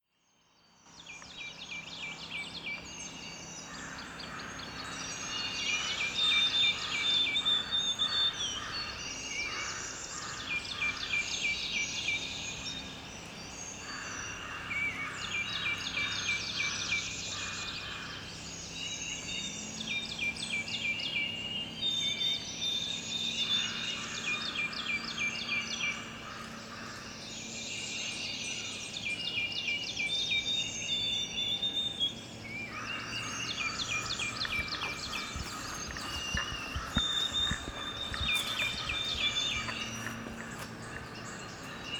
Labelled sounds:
White-throated Sparrow (Zonotrichia albicollis)
- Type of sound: song
- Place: Skidaway Island, Chatham County, GA USA, United States
- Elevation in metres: 4
- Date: 2016-03-31 07:00